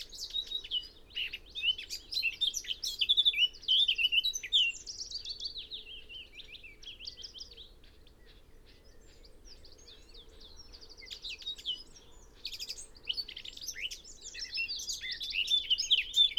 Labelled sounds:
Eurasian Blackcap (Sylvia atricapilla)
- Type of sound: song